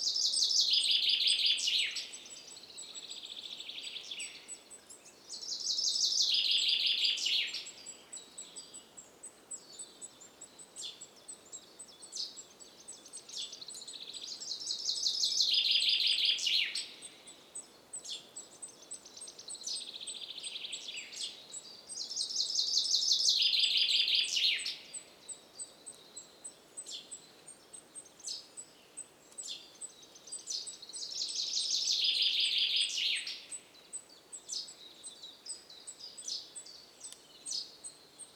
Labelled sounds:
Common Chaffinch (Fringilla coelebs)
- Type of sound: song